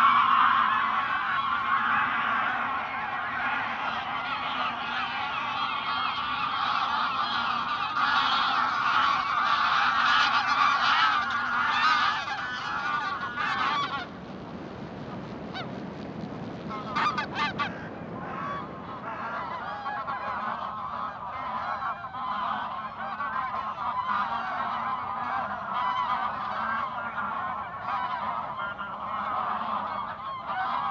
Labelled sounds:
Greylag Goose (Anser anser)
- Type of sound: flight call